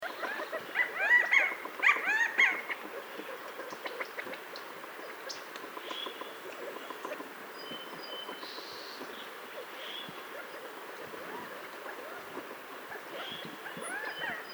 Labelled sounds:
California Quail (Callipepla californica)
- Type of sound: call
- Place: Knoxwille Wildlife Area, Napa County, California, United States
- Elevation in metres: 380
- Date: 2016-02-23 09:08